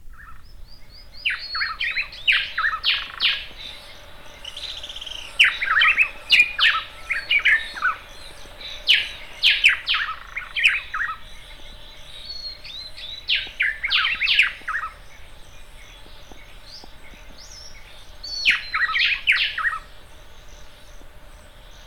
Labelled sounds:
Rosy Thrush-tanager (Rhodinocichla rosea)
- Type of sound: song
- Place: Morrocoy NP, Falcon 0 -, Venezuela
- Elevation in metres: 100
- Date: 1997-02-02 06:00